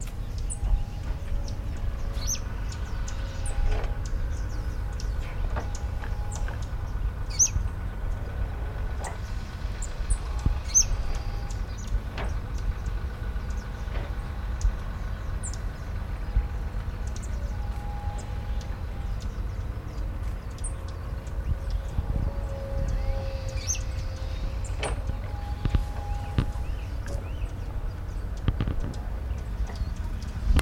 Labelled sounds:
White Wagtail (Motacilla alba)
- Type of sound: call
- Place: 小金門陵水湖, Taiwan
- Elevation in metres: 0
- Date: 2023-01-13 09:37